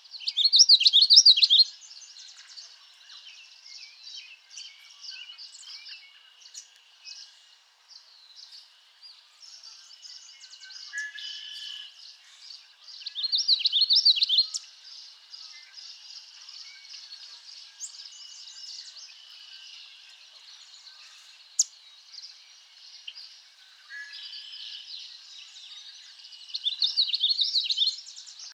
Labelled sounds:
Common Yellowthroat (Geothlypis trichas)
- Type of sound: song